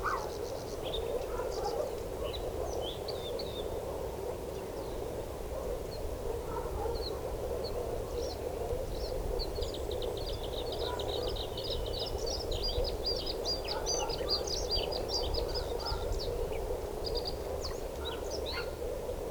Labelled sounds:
Bluethroat (Luscinia svecica)
- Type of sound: song